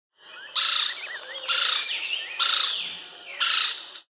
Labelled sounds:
Red-crowned Woodpecker (Melanerpes rubricapillus)
- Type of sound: call
- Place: Reserva Natural Gaia, Ibagué, Tolima, Colombia
- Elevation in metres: 1400
- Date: 2017-06-01 06:16